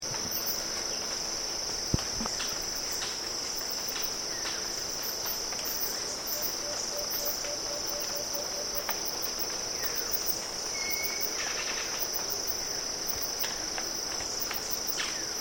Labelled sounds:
Wattled Broadbill (Sarcophanops steerii)
- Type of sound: call
- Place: Mindanao; Zamboanga, Pasonanca Watershed Reserve, Sitio Canucutan, intake, Philippines
- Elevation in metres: 50
- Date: 2009-12-14
- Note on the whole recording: Previously published on AVoCet as AV10924. Certainty: 100%. ID determined by: seen. GPS: recordist's estimate